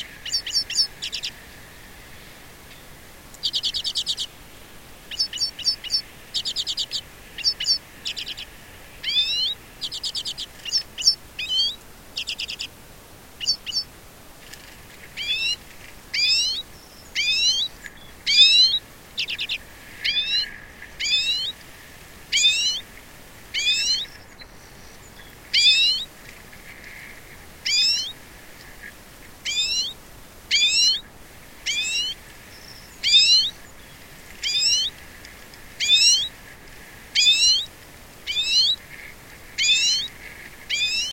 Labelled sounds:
Arctic Redpoll (Acanthis hornemanni)
- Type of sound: song